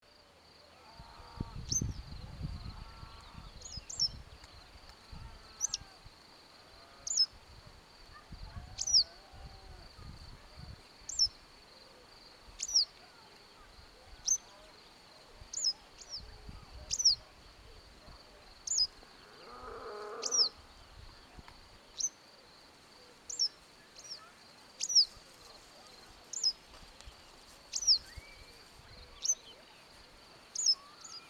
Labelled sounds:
Western Yellow Wagtail (Motacilla flava)
- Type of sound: song
- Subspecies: flava
- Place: Toky, Pidvolochys'kyi district, Ternopil's'ka oblast, Ukraine
- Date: 2018-05-27 20:09